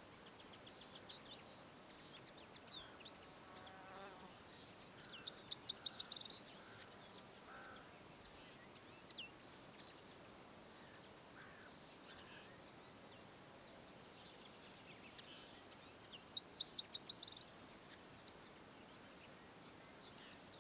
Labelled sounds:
Corn Bunting (Emberiza calandra)
- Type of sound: song